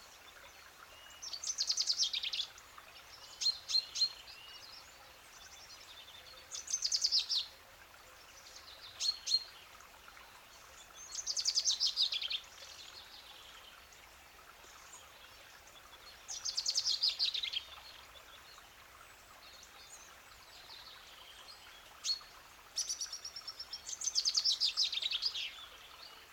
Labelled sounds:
Common Chaffinch (Fringilla coelebs)